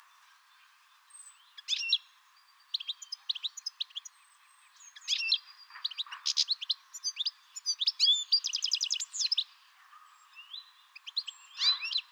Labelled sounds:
European Goldfinch (Carduelis carduelis)
- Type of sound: call, song
- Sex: male
- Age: adult
- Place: Arrondissement de Caen (near Feuguerolles-Bully), Calvados, Normandie, France
- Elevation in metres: 60
- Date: 2024-03-10 15:40